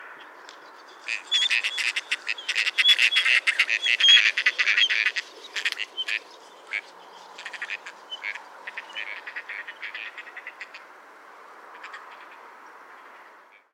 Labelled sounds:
Gadwall (Mareca strepera)
- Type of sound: flight call
- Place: Geel, Antwerpen, Vlaanderen, Belgium
- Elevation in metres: 20
- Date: 2021-02-28 20:05
- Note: A couple of birds flying by in dusk. Males probably in chase of female